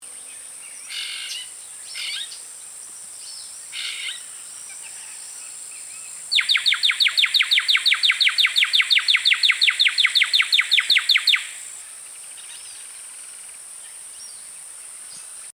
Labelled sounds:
Black-capped Donacobius (Donacobius atricapilla)
- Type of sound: call
- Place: Reserva Ecológica de Guapi Açu (REGUA), RJ, Brazil
- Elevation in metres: 30
- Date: 2017-08-24 12:30